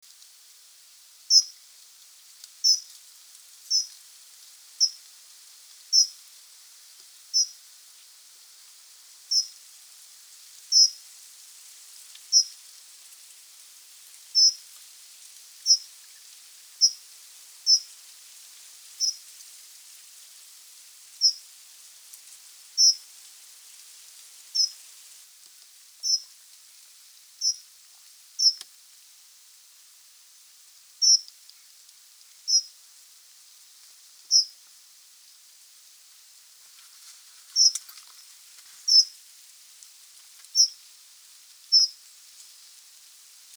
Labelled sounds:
Dunnock (Prunella modularis)
- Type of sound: call
- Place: Komorówko), Województwo zachodniopomorskie, Poland
- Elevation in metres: 10
- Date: 2018-11-07 11:30